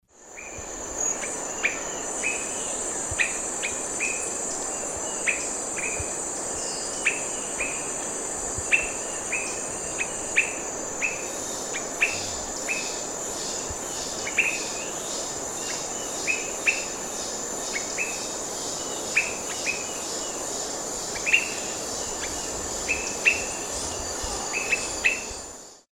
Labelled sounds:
Swainson's Thrush (Catharus ustulatus)
- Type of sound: call
- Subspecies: swainsoni
- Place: Napo: Archidona, Ecuador
- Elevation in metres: 600